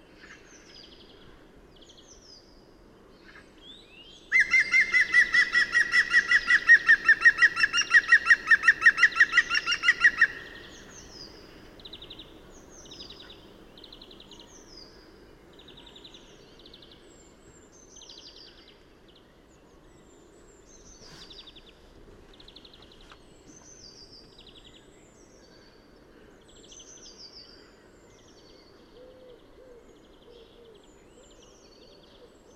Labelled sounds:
European Green Woodpecker (Picus viridis)
- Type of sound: song